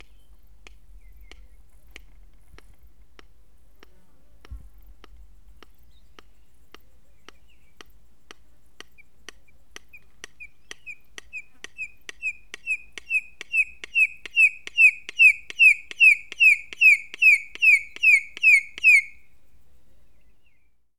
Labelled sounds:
Red-crested Korhaan (Lophotis ruficrista)
- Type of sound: song
- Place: Mapungubwe National Park, South Africa
- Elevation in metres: 550
- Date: 2013-03-01 10:30
- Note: Oiseau mâle repéré à un mètre du bord d'une route de terre, caché au pied d'un jeune Mopane dans les herbes. Emet Plusieurs fois ce chant qui commence par un claquement de bec et se transforme en cris de plus en plus assourdissants. Un autre mâle situé à une distance plus éloignée de la route répondait régulièrement. L'oiseau n'a jamais été inquiété par notre présence (voiture blanche, fenêtres ouvertes et plusieurs vues réalisées